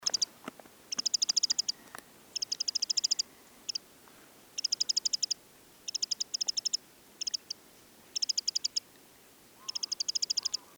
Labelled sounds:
White-browed Fulvetta (Fulvetta vinipectus)
- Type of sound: call
- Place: F-2 P-1, Chamoli, Uttarakhand, India
- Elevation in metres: 2900
- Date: 2015-05-04 01:00